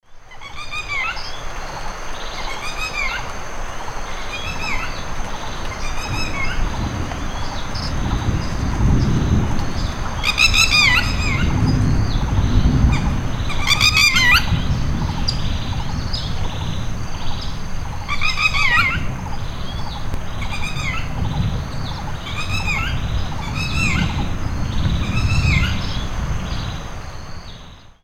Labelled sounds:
Red-wattled Lapwing (Vanellus indicus)
- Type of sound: song
- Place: Ban Krang, Kaengkrachan NP, Thailand
- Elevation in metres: 320
- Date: 2014-04-04 17:30